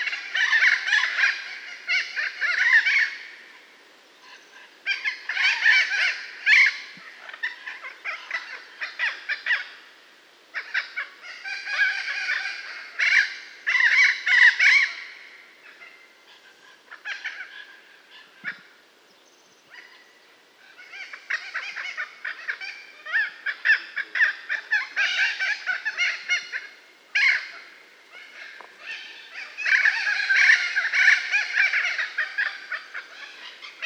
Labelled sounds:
Thick-billed Parrot (Rhynchopsitta pachyrhyncha)
- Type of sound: call